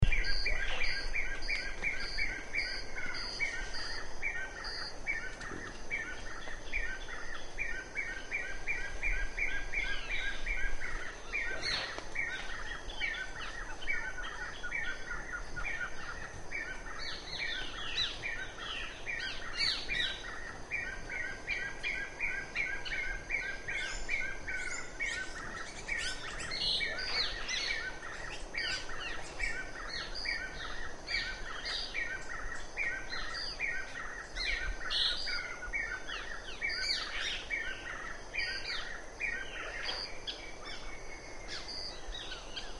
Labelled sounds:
Black-fronted Nunbird (Monasa nigrifrons)
- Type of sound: song
- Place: Manu Learning Center, Madre de Dios, Peru
- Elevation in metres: 500
- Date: 2011-06-03 07:00
- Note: the rollicking vocalization sequence